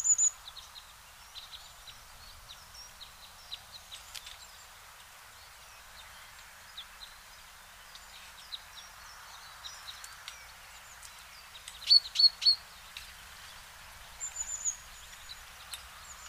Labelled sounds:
Great Tit (Parus major)
- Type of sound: call